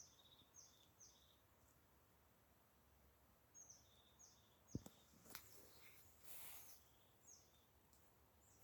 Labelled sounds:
European Crested Tit (Lophophanes cristatus)
- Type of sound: alarm call, call
- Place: Gmina Chrzanów (near Płaza), Powiat chrzanowski, Małopolskie, Poland
- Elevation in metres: 340
- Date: 2021-10-31 12:20